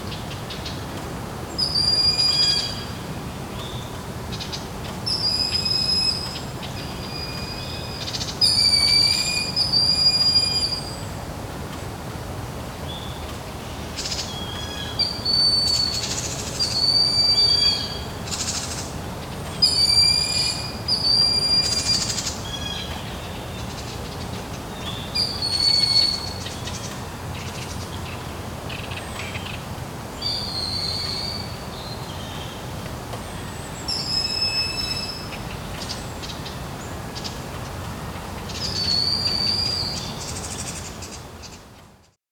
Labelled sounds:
Broad-winged Hawk (Buteo platypterus)
- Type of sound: call